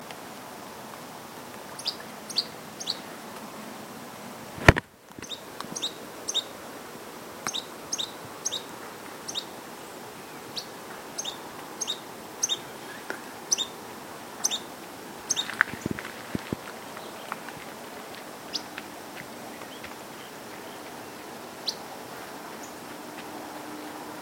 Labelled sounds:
Least Flycatcher (Empidonax minimus)
- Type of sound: call, song
- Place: Selwyn (near Peterborough), Peterborough County, Ontario, Canada
- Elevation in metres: 240
- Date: 2016-08-13 05:00
- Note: Calling from railbed through swamp and marsh. Bird looked in between Least and Yellow-bellied with large white oval eyering and a fair bit of yellowish on breast. Light wasn't helping though so I wouldn't have thought the breast was abnormally yellow for Least Flycatcher. Couldn't see primary projection. This song doesn't sound as emphatic as I am use to...I think call notes sound good for Least but maybe Yellow-bellied makes a similar call